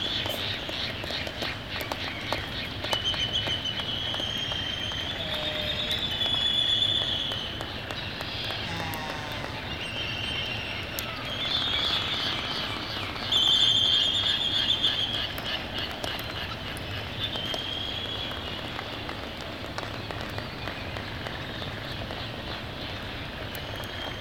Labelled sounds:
Laysan Albatross (Phoebastria immutabilis)